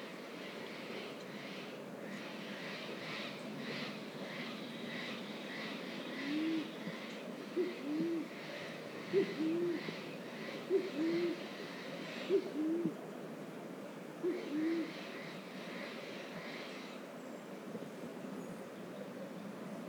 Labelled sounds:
Band-tailed Pigeon (Patagioenas fasciata)
- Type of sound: song